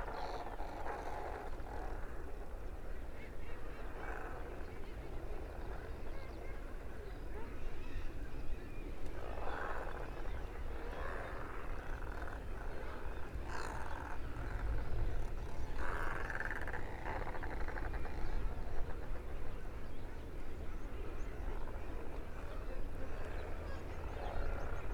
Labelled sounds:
Razorbill (Alca torda)
- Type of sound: call